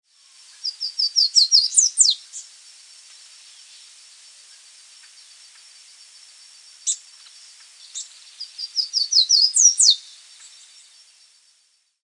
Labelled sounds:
Golden-crowned Warbler (Basileuterus culicivorus)
- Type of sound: song
- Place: Estancia Taranco, Melilla, Montevideo, Uruguay
- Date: 2004-01-16